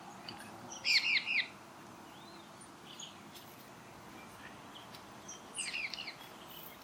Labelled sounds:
Fuscous Flycatcher (Cnemotriccus fuscatus)
- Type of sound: call
- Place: Parque Estadual Altamiro de Moura Pacheco, Goianápolis, Goiás, Brazil
- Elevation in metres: 800
- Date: 2022-08-13 7:55